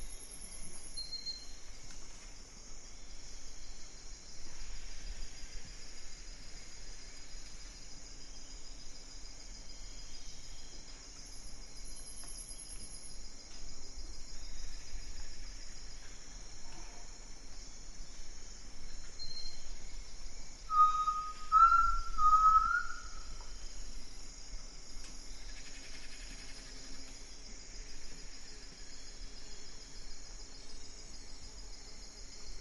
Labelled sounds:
Undulated Tinamou (Crypturellus undulatus)
- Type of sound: song